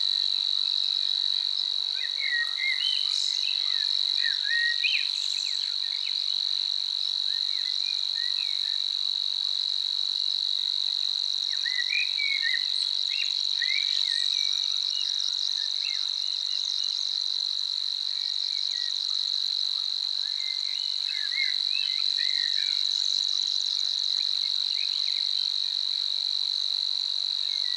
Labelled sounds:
Savi's Warbler (Locustella luscinioides)
- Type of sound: song
- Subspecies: luscinioides
- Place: Unteres Odertal (Nationalpark)--Heuzugwiesen, Germany
- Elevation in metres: 0
- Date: 2023-05-30 20:30